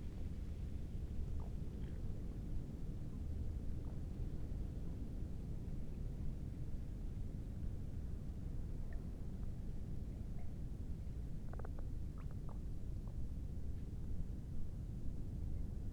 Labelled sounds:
Common Frog (Rana temporaria)
- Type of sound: advertisement call